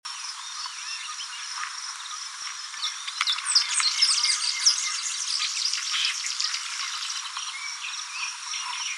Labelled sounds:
Eastern Golden Weaver (Ploceus subaureus)
- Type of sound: song
- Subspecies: aureoflavus
- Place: Del Monte Estate (south), Thika, Kenya
- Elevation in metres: 1350
- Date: 2014-11-11 11:00